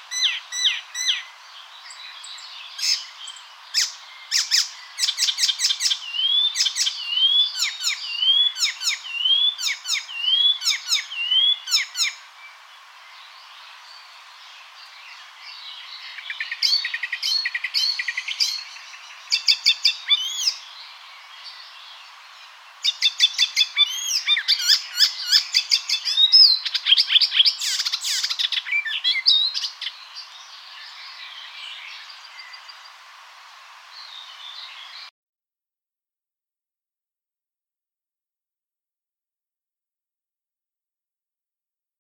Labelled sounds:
Icterine Warbler (Hippolais icterina)
- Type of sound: song